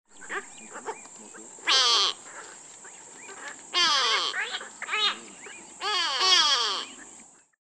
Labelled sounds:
Grey Go-away-bird (Crinifer concolor)
- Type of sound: call
- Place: Omaruru area west, Namibia
- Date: 2016-11-11 7:30